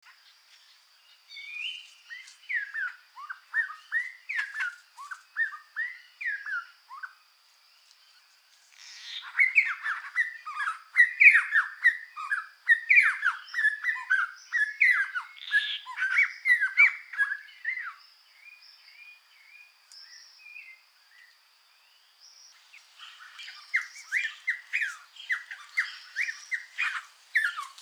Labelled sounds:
Rufous-backed Wren (Campylorhynchus capistratus)
- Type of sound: call, duet, song
- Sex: female
- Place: Quinta San Fernando, La Garita, Alajuela, Provincia de Alajuela, Costa Rica
- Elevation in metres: 600
- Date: 2015-03-02 06:02
- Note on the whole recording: Often this pair sits in a coconut-palm in the garden, where it (and even another pair) lives